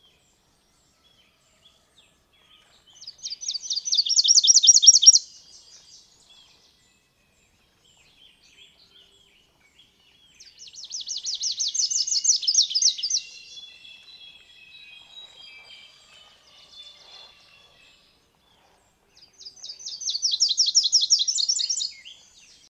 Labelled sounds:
Slate-throated Whitestart (Myioborus miniatus)